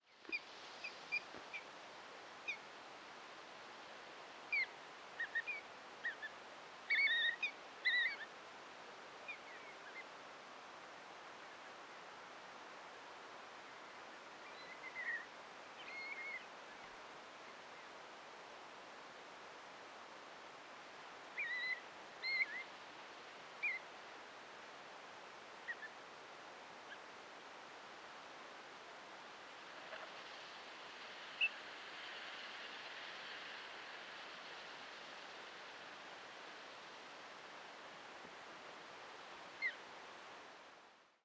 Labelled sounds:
European Golden Plover (Pluvialis apricaria)
- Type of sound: flight call
- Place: Iigaste, Valga Rural Municipality, Valga maakond, Estonia
- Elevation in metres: 40
- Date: 2021-11-15 12:00